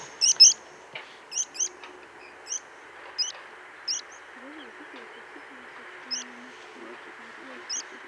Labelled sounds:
Water Pipit (Anthus spinoletta)
- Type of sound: call, flight call
- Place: Gif-sur-Yvette, Essonne, Île-de-France, France
- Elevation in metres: 70
- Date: 2017-11-18 08:00